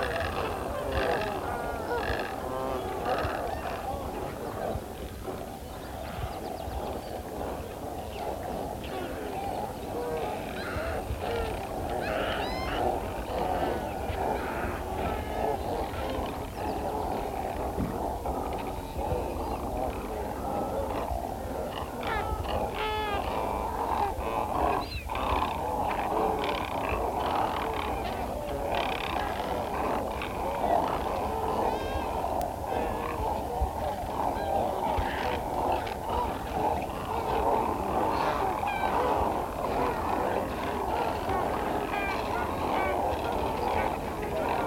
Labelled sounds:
Great Egret (Ardea alba)
- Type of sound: call